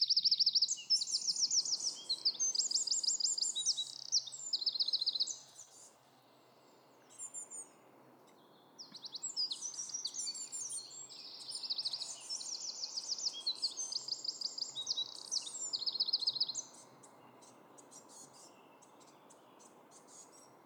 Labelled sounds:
Eurasian Wren (Troglodytes troglodytes)
- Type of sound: song
- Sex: male
- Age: adult
- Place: Brumunddal, Langodden, Furnesfjorden, Norway
- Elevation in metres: 120
- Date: 2023-07-19 11:23